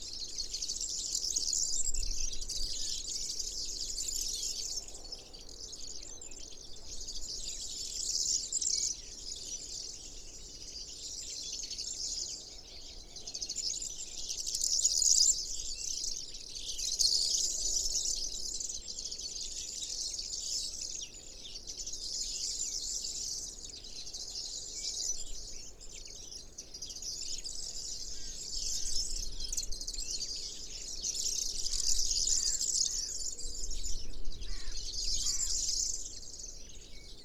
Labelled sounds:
Corn Bunting (Emberiza calandra)